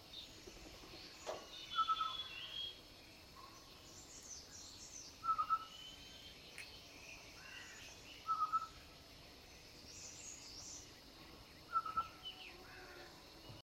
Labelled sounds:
Streak-breasted Scimitar Babbler (Pomatorhinus ruficollis)